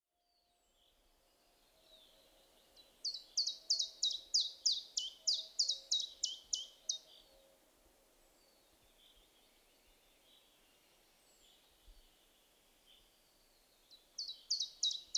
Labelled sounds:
Common Chiffchaff (Phylloscopus collybita)
- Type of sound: song
- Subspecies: abietinus
- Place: Mägede, Järva Parish, Järva maakond, Estonia
- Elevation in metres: 70
- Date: 2019-05-13 10:30